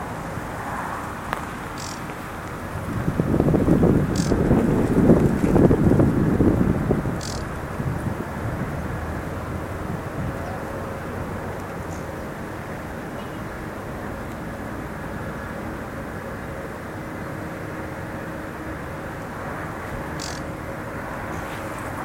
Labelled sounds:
Sedge Warbler (Acrocephalus schoenobaenus)
- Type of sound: alarm call
- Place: El Gouna, Hurghada, Qesm Hurghada, Red Sea Governorate, Egypt
- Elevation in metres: 10
- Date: 2017-03-05 13:00